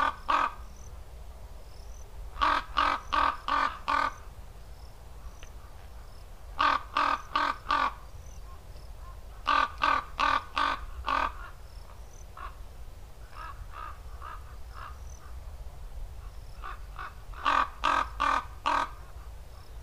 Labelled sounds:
Northern Raven (Corvus corax)